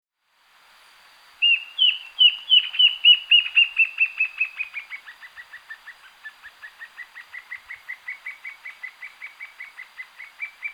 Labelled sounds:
Parker's Antbird (Cercomacroides parkeri)
- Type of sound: song
- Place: RNA Reinita Cielo Azul, San Vicente de Chucurí, Santander, Colombia, 1900m, N
- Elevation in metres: 1900
- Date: 2011-01-31 10:00